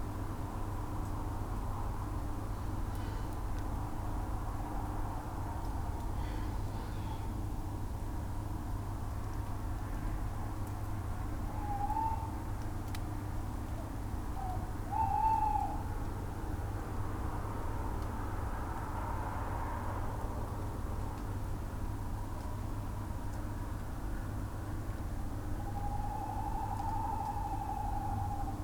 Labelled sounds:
Tawny Owl (Strix aluco)
- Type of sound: call